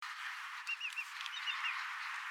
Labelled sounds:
Greater Yellowlegs (Tringa melanoleuca)
- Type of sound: flight call
- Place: Windsor, Weld County, Colorado, United States
- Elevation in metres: 1500
- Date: 2016-03-19 11:30
- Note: Flight calls from a couple of transients at a water-filled gravel pit near the Cache La Poudre River. Recording edited for clarity